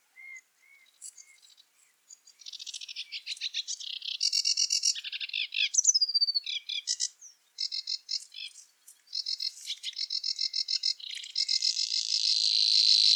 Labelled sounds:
Savi's Warbler (Locustella luscinioides)
- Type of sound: song
- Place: Bernissart, Hainaut, Wallonie, Belgium
- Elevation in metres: 20
- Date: 2019-04-19 06:00